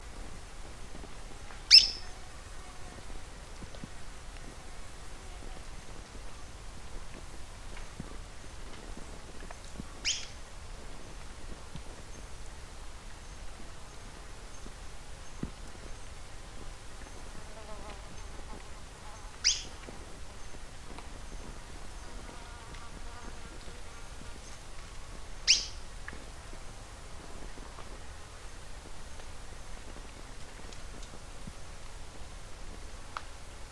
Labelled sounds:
Merida Tapaculo (Scytalopus meridanus)
- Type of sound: call
- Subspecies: fuscicauda
- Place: Guaramacal NP, Trujillo 1600 -, Venezuela
- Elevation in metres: 3000
- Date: 1997-12-30 08:00